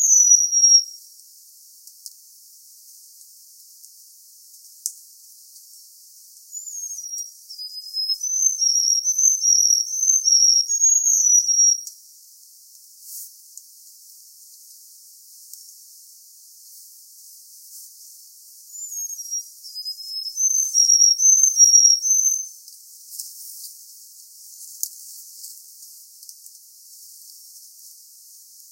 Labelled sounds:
Rufous-browed Flycatcher (Anthipes solitaris)
- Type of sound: song